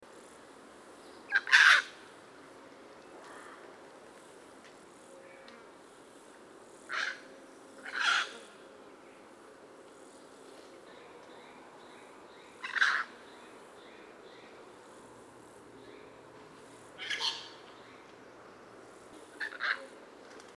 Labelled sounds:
Yellow Wattlebird (Anthochaera paradoxa)
- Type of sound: Call
- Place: Peter Murrell Conservation Area, Tas, Australia
- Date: 2012-01-02 11:34